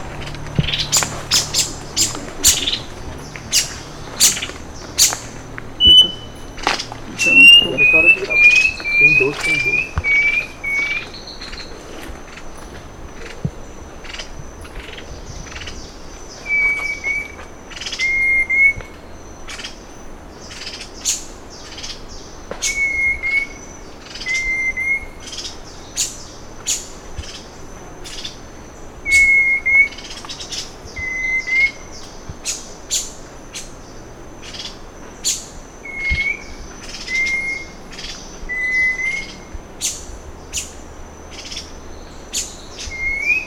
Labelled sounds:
Flutist Wren (Microcerculus ustulatus)
- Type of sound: call, song
- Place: La Escalera - Canaima National Park - Venezuela, Venezuela
- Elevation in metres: 1400
- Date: 2017-01-29 19:00